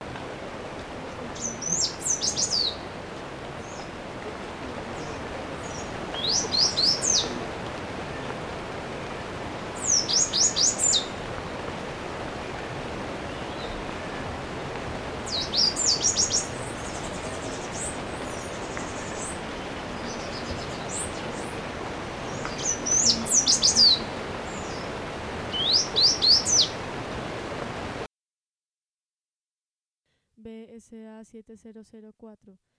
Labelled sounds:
Dusky-headed Brushfinch (Atlapetes fuscoolivaceus)
- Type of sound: song
- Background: Thraupidae c.f. (Hemispingus)o Emberizidae c.f.(Chlorospingus?)
- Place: PNN Cueva de los Guácharos, Acevedo, Huila, Colombia
- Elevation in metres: 1810
- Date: 2001-11-01